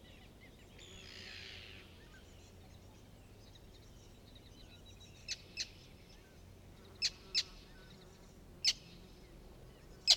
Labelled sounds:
Arctic Tern (Sterna paradisaea)